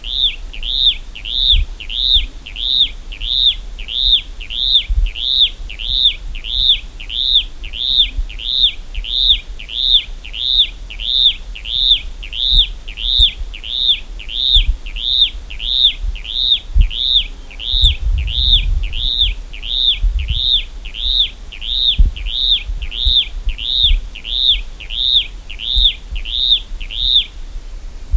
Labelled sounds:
Javan Bush Warbler (Locustella montis)
- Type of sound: song